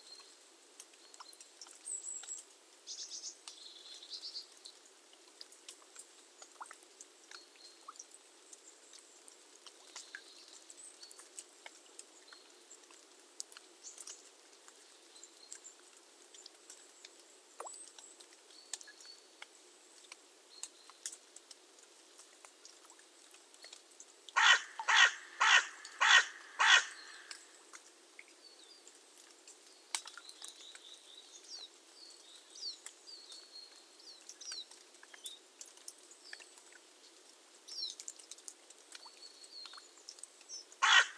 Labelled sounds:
Hooded Crow (Corvus cornix)
- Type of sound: call